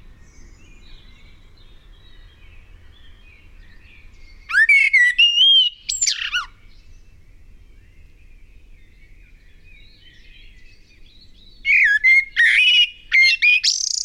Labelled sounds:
Common Blackbird (Turdus merula)
- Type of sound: song